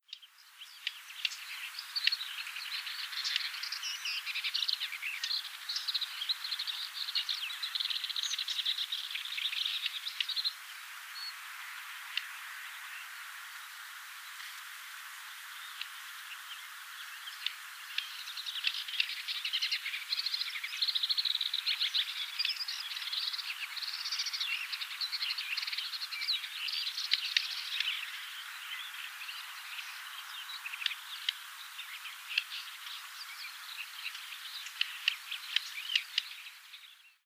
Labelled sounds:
Sykes's Warbler (Iduna rama)
- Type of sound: call
- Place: Kyzylkol lake, South Kazakhstan province, Kazakhstan
- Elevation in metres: 340
- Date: 2012-05-01 09:00
- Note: strong wind on background